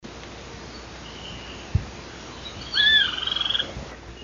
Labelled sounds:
Cliff Flycatcher (Hirundinea ferruginea)
- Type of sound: call
- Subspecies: bellicosa
- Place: Parnamirim_West of Pernambuco State, Brazil
- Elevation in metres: 300
- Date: 2004-07-09 07:00